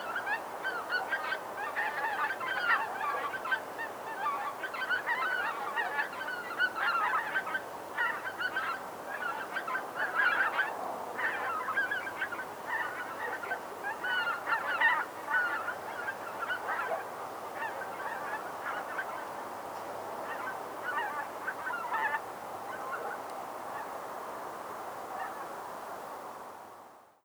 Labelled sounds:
Greater White-fronted Goose (Anser albifrons)
- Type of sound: nocturnal flight call